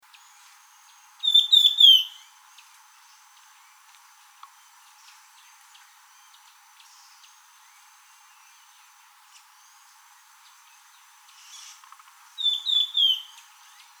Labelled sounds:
Grey-headed Parrotbill (Psittiparus gularis)
- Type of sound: song
- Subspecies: fokiensis
- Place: Daqing Valley, Hangzhou Shi, Zhejiang Sheng, China
- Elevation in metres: 110
- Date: 2013-06-10 08:00